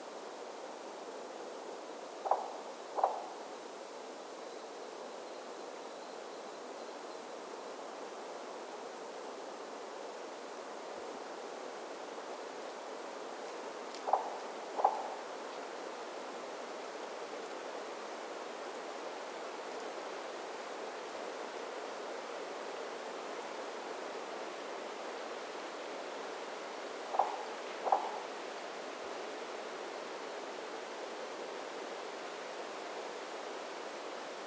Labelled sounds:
Cinnabar Boobook (Ninox ios)
- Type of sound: song